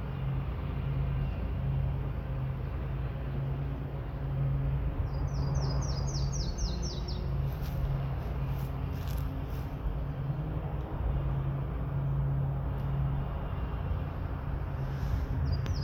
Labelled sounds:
Yellow-throated Warbler (Setophaga dominica)
- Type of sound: song